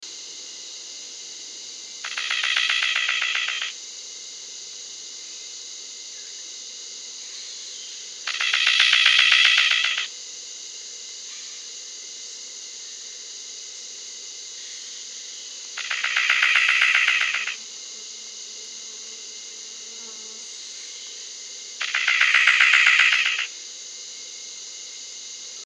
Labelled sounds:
Golden Bowerbird (Prionodura newtoniana)
- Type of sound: display
- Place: Mount Hypipamee NP, Atherton Tableland Qld, Australia
- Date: 2011-12-26 08:47
- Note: Display at bower